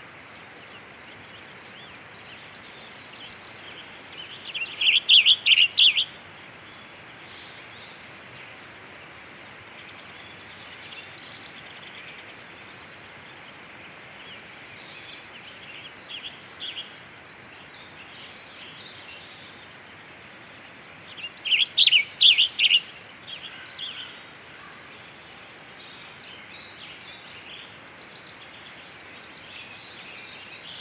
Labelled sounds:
Western Tanager (Piranga ludoviciana)
- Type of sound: song